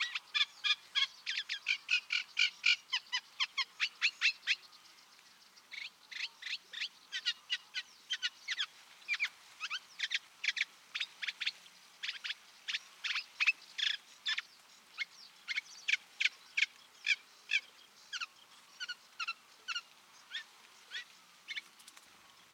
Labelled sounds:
Eurasian Reed Warbler (Acrocephalus scirpaceus)
- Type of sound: song